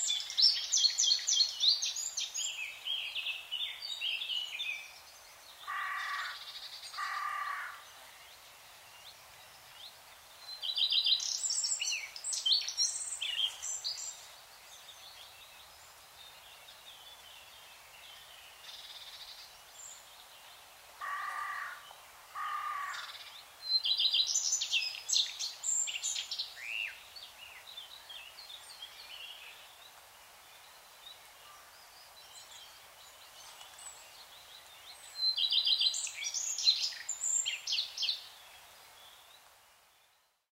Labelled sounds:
Common Redstart (Phoenicurus phoenicurus)
- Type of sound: song